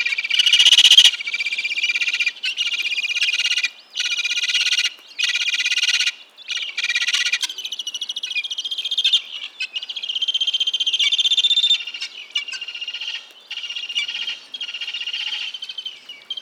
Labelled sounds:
Vulturine Guineafowl (Acryllium vulturinum)